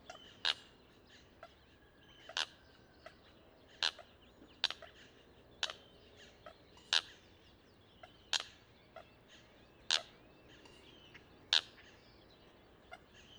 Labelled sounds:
American Coot (Fulica americana)
- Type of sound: call